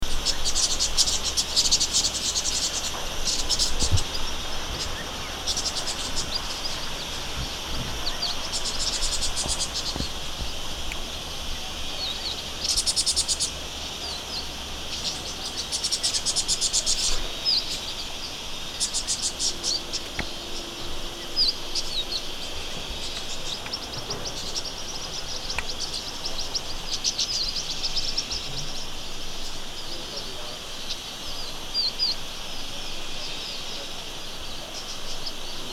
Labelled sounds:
Brown-winged Parrotbill (Sinosuthora brunnea)
- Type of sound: call
- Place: First Bend in the Yangtze River, Yunnan, China
- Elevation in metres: 1830
- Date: 2012-06-14 06:45
- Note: In the understory below tall trees near the river. Group of around ten birds, giving various chattering calls and occasional quite, plaintive tiu-tiu. Same birds as in XC103741